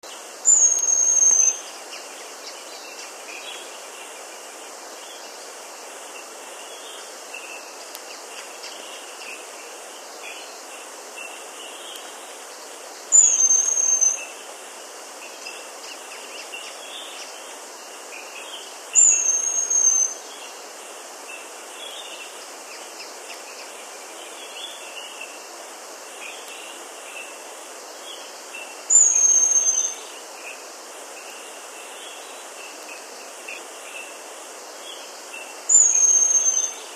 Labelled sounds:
Maroon-belted Chat-Tyrant (Ochthoeca thoracica)
- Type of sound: call
- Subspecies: thoracica
- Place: Cochabamba: 1 km NE Saila Pata, Ayopaya range, Bolivia
- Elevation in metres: 3200
- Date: 1997-10-16 7:17
- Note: Ref: NK CLXIVA 238-251, 298-323